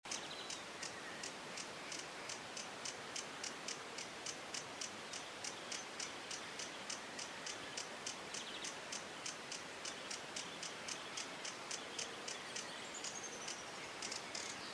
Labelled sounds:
Amazilia Hummingbird (Amazilis amazilia)
- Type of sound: call, song
- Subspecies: dumerilii
- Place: Carretera Limón - La Victoria, Macará, Loja, Ecuador
- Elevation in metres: 1200
- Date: 2011-11-17 07:00